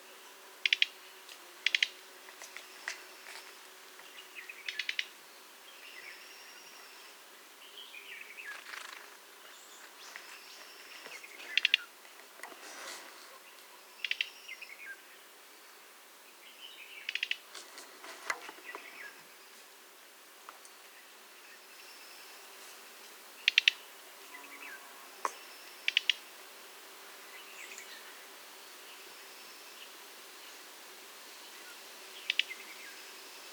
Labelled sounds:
Mugimaki Flycatcher (Ficedula mugimaki)
- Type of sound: call
- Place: Pak Sha O, Sai Kung District, New Territories, Hong Kong, China
- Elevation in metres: 70
- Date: 2020-12-31 16:30
- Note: Evergreen broadleaf secondary forest. Normalised, 12dB HP at 1kHz